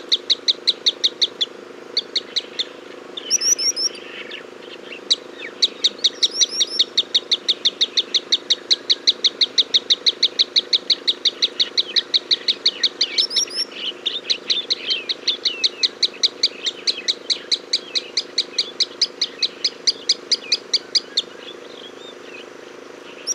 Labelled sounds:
Green Sandpiper (Tringa ochropus)
- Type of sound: call